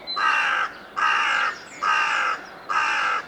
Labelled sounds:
Hooded Crow (Corvus cornix)
- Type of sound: call
- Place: Gedser, Danmarksgade, Denmark
- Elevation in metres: 0
- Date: 2017-05-09 04:59